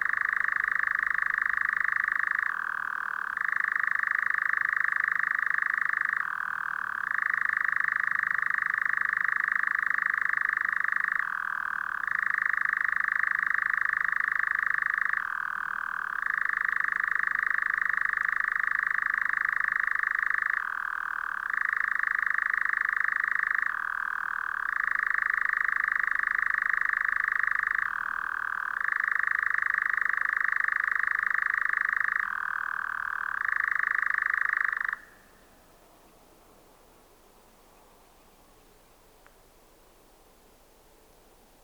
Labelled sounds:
European Nightjar (Caprimulgus europaeus)